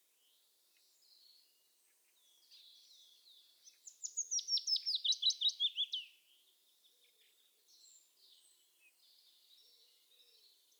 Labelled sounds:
Willow Warbler (Phylloscopus trochilus)
- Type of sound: song